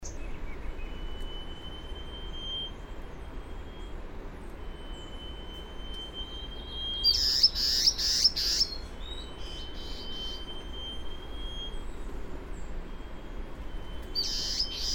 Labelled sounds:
Rufous-tailed Antbird (Drymophila genei)
- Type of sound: song
- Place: Serra dos Orgaos National Park. Teresopolis, Brazil
- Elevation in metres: 1400
- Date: 2008-11-12 10:20
- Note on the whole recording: montane forest - two birds vocalizing